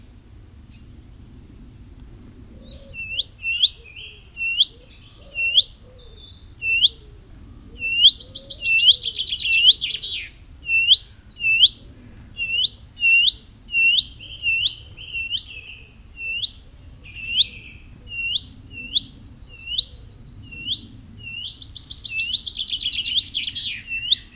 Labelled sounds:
Willow Warbler (Phylloscopus trochilus)
- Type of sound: call, song
- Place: Ryedale District (near West Lutton), North Yorkshire, England, United Kingdom
- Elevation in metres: 100
- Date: 2016-06-25 06:18